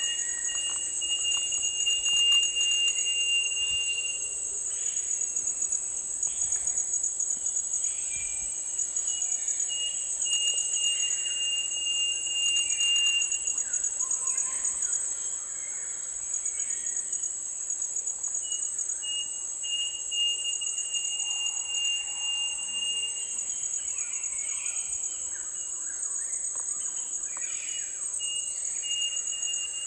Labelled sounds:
Blue Jewel-babbler (Ptilorrhoa caerulescens)
- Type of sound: song